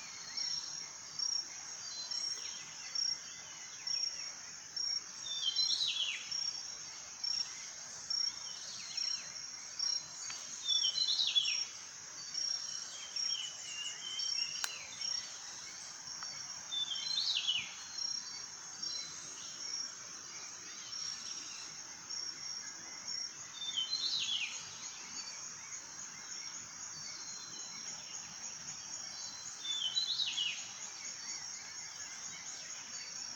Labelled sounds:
Rufous-breasted Wren (Pheugopedius rutilus)
- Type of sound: song